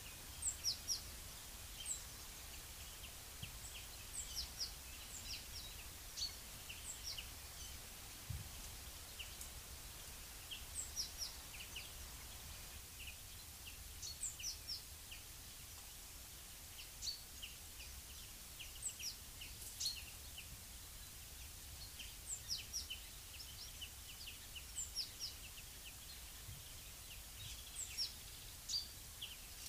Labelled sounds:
Great Tit (Parus major)
- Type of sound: call